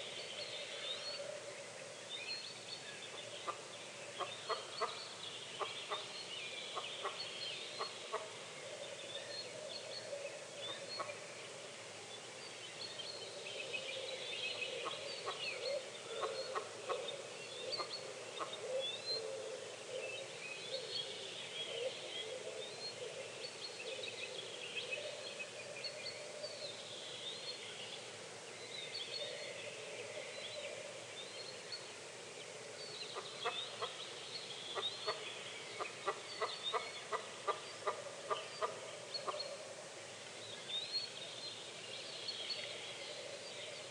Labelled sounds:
Western Capercaillie (Tetrao urogallus)
- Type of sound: call